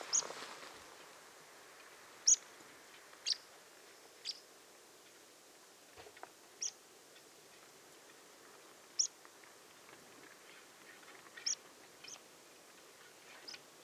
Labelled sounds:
Water Pipit (Anthus spinoletta)
- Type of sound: alarm call, call, flight call
- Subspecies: blakistoni
- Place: Chandmani, Khovd, Mongolia
- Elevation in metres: 3400
- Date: 2022-08-28 10:00